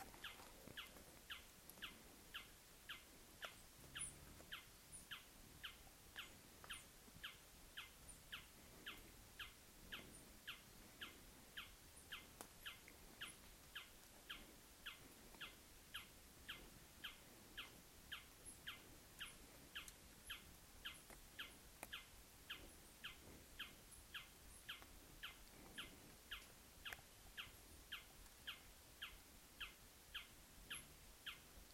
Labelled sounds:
Ampay Tapaculo (Scytalopus whitneyi)
- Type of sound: song
- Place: Santuario Nacional Ampay, Abancay, Peru
- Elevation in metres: 3458
- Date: 2011-08-05 8:43
- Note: Natural song, missed first few notes. Distance to mic. 15m, bird seen